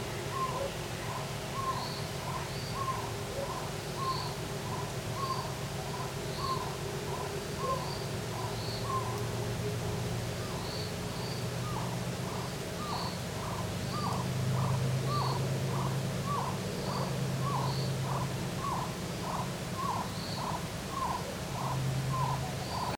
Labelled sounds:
African Barred Owlet (Glaucidium capense)
- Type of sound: call